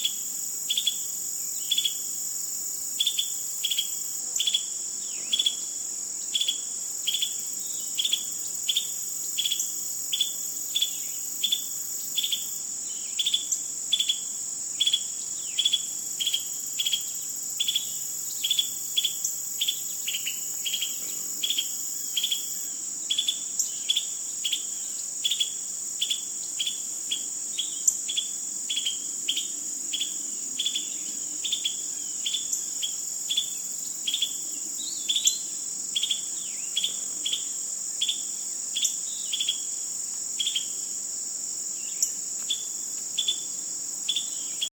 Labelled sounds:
Carolina Wren (Thryothorus ludovicianus)
- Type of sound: alarm call